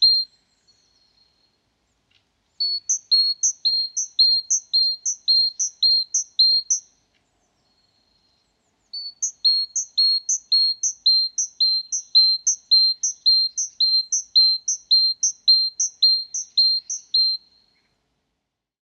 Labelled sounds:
Great Tit (Parus major)
- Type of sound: song